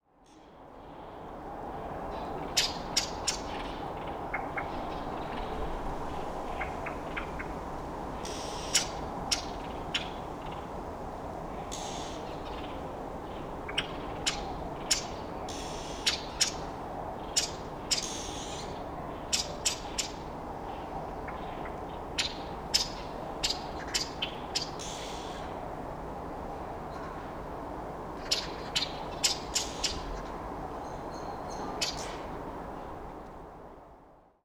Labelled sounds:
Pale Thrush (Turdus pallidus)
- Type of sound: alarm call
- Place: Tianlin Community, Shanghai, China
- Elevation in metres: 10
- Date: 2024-03-01 13:27